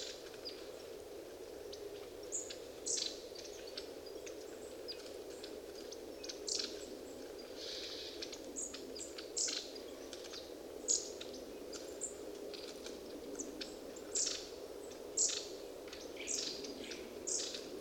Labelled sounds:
Long-tailed Tit (Aegithalos caudatus)